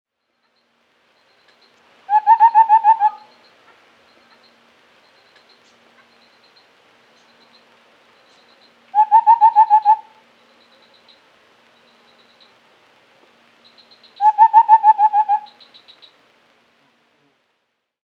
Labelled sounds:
White-browed Scimitar Babbler (Pomatorhinus schisticeps)
- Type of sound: call
- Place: Bokor, Cambodia
- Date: 2002-03-25